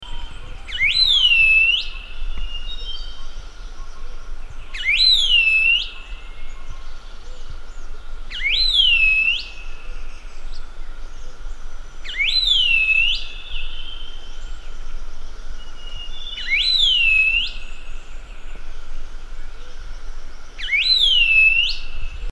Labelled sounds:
Blue-winged Laughingthrush (Trochalopteron squamatum)
- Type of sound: song
- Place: Eaglenest Wildlife Sanctuary, Arunachal Pradesh, India
- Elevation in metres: 2200
- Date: 2012-04-26 07:30